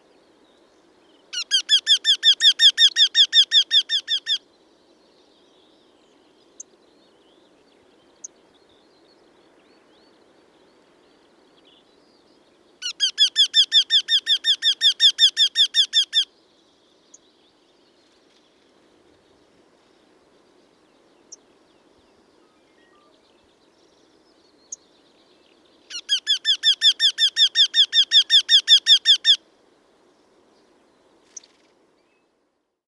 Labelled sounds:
Eurasian Wryneck (Jynx torquilla)
- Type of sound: song